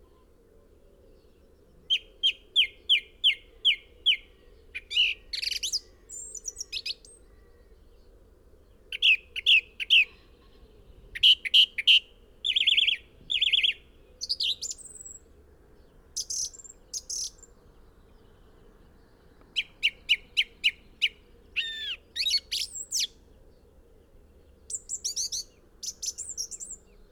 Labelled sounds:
Song Thrush (Turdus philomelos)
- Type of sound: song